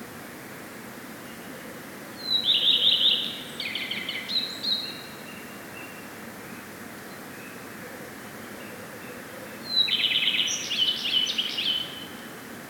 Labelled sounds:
Common Redstart (Phoenicurus phoenicurus)
- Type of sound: song